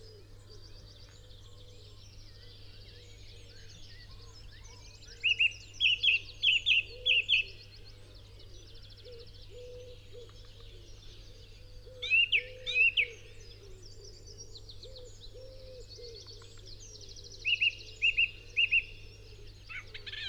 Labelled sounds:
Song Thrush (Turdus philomelos)
- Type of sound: song